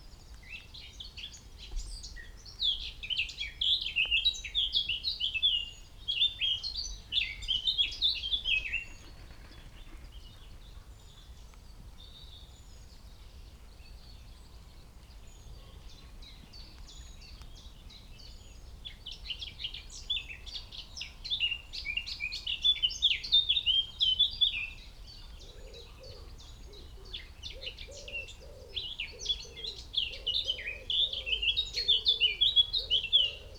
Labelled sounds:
Eurasian Blackcap (Sylvia atricapilla)
- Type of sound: song